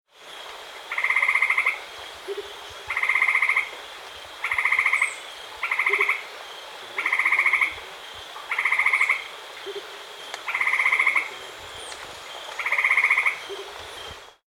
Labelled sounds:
White-crowned Tapaculo (Scytalopus atratus)
- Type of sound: song
- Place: Bosque Bremen, Quindio, Colombia
- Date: 2010-01-03 09:00